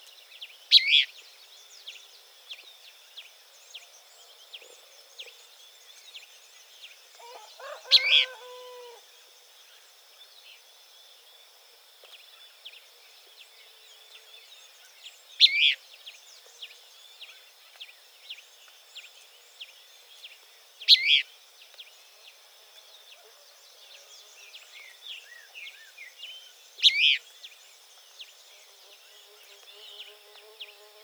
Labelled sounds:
Lesser Elaenia (Elaenia chiriquensis)
- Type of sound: dawn song
- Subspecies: albivertex
- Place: El Chorro, Zamora-Chinchipe, Ecuador
- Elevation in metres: 950
- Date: 2023-02-09 06:30